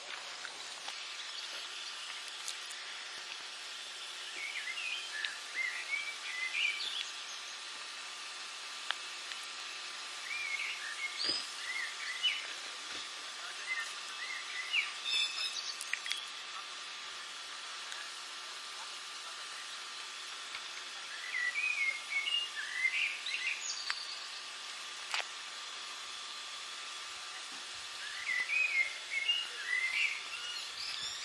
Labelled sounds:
Common Blackbird (Turdus merula)